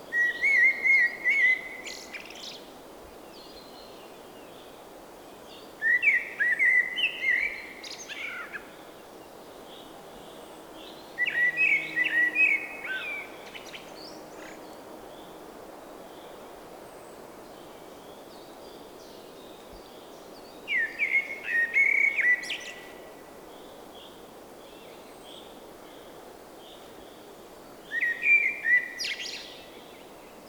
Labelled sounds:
Common Blackbird (Turdus merula)
- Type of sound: song